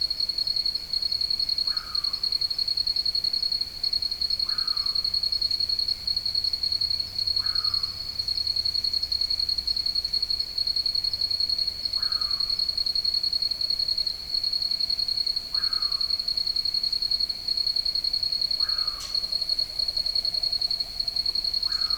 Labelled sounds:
Ocellated Poorwill (Nyctiphrynus ocellatus)
- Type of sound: song